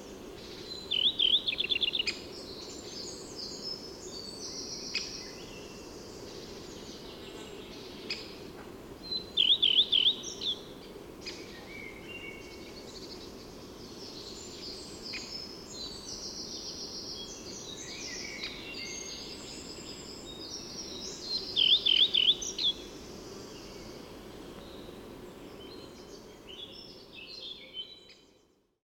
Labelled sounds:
Common Redstart (Phoenicurus phoenicurus)
- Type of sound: song